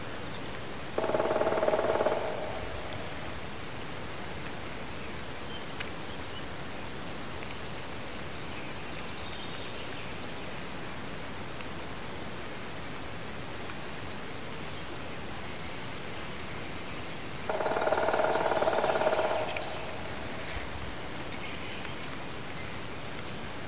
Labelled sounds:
Grey-headed Woodpecker (Picus canus)
- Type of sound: song
- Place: Gmina Przysucha, przysuski, mazowieckie, Poland
- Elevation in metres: 320
- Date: 2020-04-22 18:30